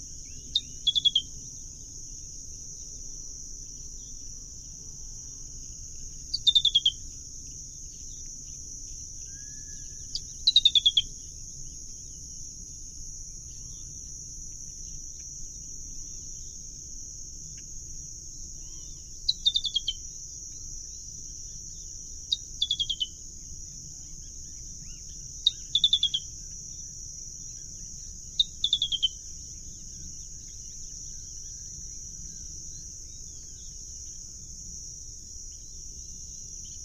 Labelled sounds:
Grey-breasted Crake (Laterallus exilis)
- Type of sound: call